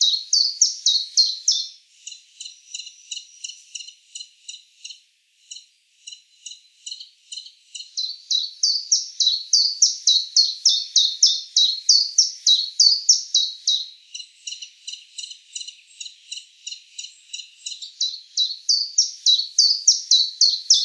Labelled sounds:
Common Chiffchaff (Phylloscopus collybita)
- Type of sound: song